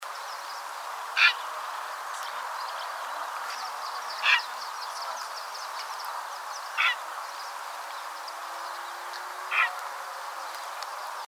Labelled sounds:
Purple Heron (Ardea purpurea)
- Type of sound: flight call
- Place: Asprokremmos Dam, Paphos, Cyprus
- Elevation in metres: 80
- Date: 2022-04-22 15:30